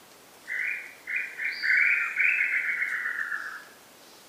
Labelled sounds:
Tataupa Tinamou (Crypturellus tataupa)
- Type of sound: subsong
- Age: adult
- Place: São José dos Campos, São Paulo, Brazil
- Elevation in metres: 950
- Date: 2022-06-27 07:02